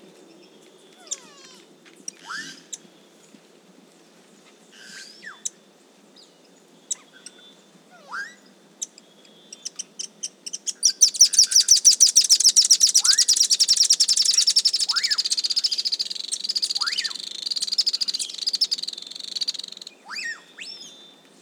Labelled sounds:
Pink-legged Graveteiro (Acrobatornis fonsecai)
- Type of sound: call, song
- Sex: female, male
- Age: adult
- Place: Camacan, Bahia, Brazil
- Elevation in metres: 180
- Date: 2023-09-20 12:44